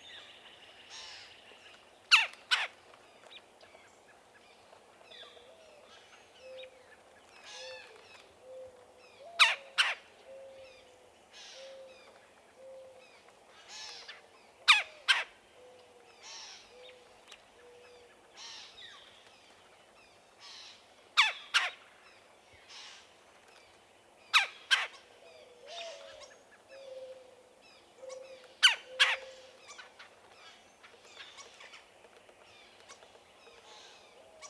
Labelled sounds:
Red-bellied Woodpecker (Melanerpes carolinus)
- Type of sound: call